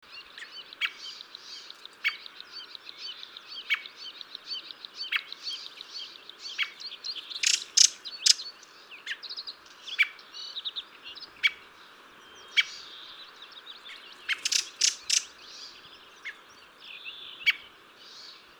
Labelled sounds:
Redwing (Turdus iliacus)
- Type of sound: alarm call, call
- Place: Berlevåg, Finnmark, Norway
- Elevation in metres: 240
- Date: 2004-06-18